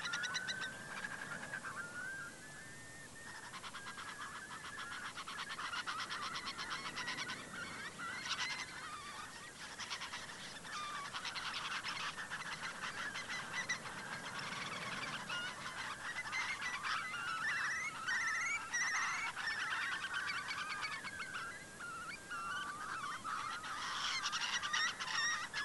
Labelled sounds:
Eurasian Whimbrel (Numenius phaeopus)
- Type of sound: chatter